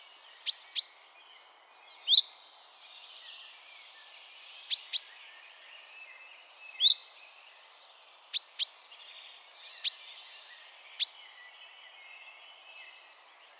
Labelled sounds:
Common Chaffinch (Fringilla coelebs)
- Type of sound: call
- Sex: male
- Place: Strömsholm, Västmanlands län, Sweden
- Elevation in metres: 10
- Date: 2015-04-22 05:11
- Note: "Rain song" that ends with a try to sing, from a mail in the forest. Filtered due to traffic noise